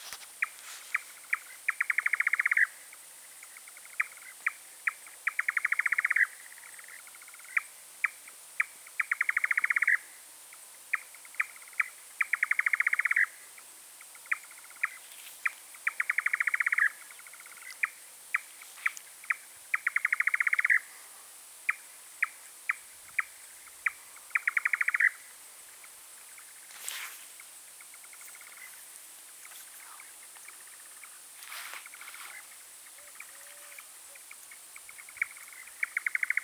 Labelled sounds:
Indian Nightjar (Caprimulgus asiaticus)
- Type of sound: song
- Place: Jayamangali Blackbuck Sanctuary, Tumkur, Karnataka, India
- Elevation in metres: 700
- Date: 2017-03-18 19:00
- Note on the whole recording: A second bird can be heard calling